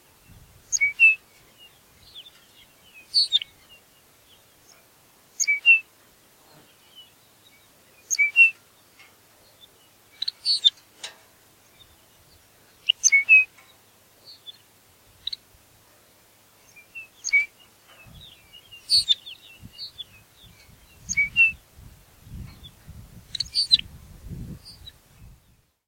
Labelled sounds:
Lapland Longspur (Calcarius lapponicus)
- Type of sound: call